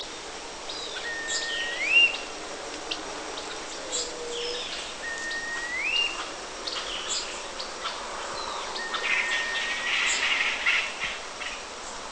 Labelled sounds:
Yucatan Flycatcher (Myiarchus yucatanensis)
- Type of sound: call
- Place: Uxmal Ruins, Yucatan, Yucatan, Mexico
- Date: 1998-11-28 07:00
- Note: ID certainty 90%. (Archiv. tape 71 side A track 40 seq. A)